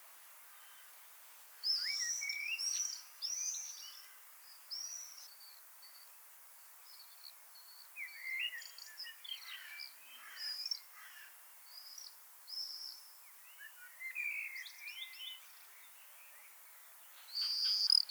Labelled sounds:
Common Swift (Apus apus)
- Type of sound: flight call